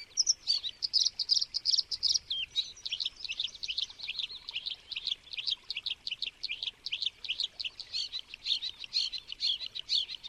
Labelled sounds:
Bluethroat (Luscinia svecica)
- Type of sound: song